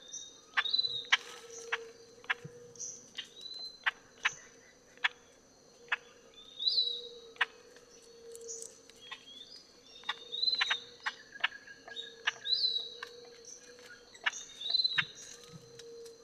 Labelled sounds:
Velvet-fronted Grackle (Lampropsar tanagrinus)